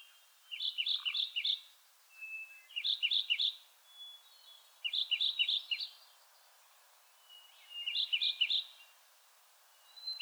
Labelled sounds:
Olive Warbler (Peucedramus taeniatus)
- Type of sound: dawn song